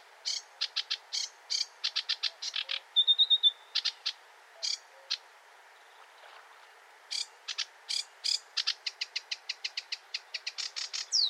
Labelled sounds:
Sedge Warbler (Acrocephalus schoenobaenus)
- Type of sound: song